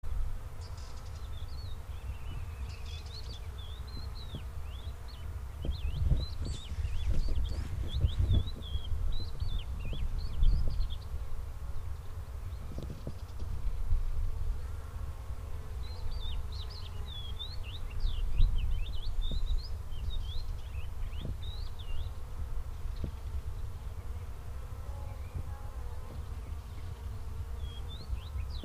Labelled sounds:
Crested Lark (Galerida cristata)
- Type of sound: song
- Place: lora del río, sevilla, andalucía, Spain
- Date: 2014-04-25